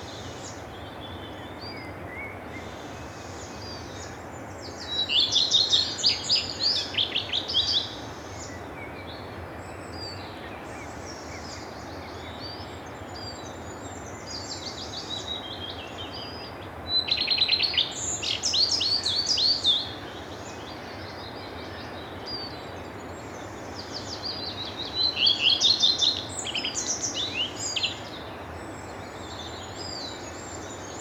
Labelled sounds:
Common Redstart (Phoenicurus phoenicurus)
- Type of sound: song